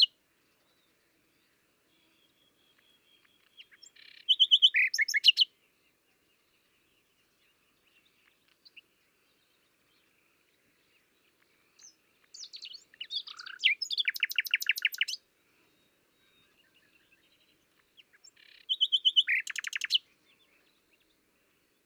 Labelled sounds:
Common Nightingale (Luscinia megarhynchos)
- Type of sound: song